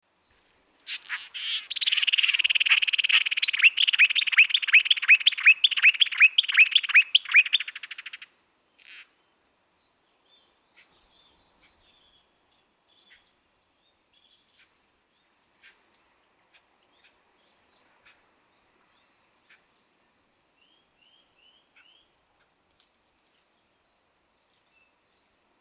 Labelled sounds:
Sclater's Wren (Campylorhynchus humilis)
- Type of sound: song
- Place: Zipolite, Oaxaca, Mexico
- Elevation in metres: 40
- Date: 2015-03-27 07:25
- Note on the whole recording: natural vocalization; songs from a pair of birds moving through dense thornscrub